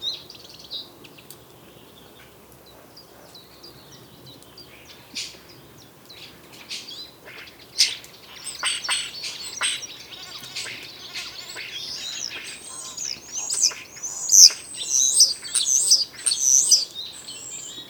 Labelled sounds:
Common Starling (Sturnus vulgaris)